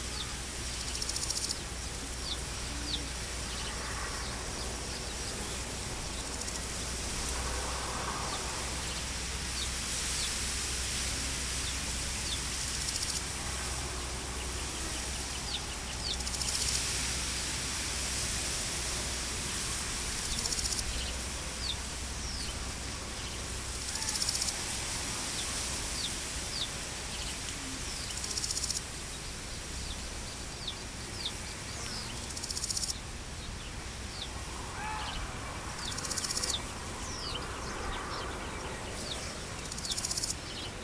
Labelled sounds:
Chrysochraon dispar
- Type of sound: calling song